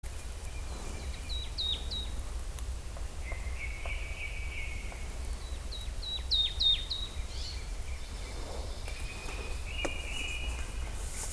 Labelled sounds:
Marsh Tit (Poecile palustris)
- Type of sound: song
- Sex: male
- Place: Mikhaylovskiy rayon, Primorskiy kray, Russian Federation
- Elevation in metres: 260
- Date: 2015-04-27 07:30